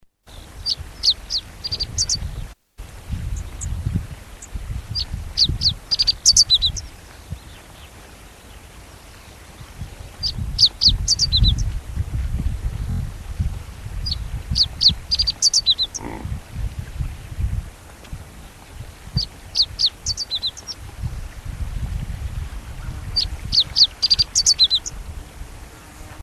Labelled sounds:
Tibetan Bunting (Emberiza koslowi)
- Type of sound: song
- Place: Kanda Shan Pass, Qinghai, China
- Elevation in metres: 4340
- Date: 2005-06-21 10:00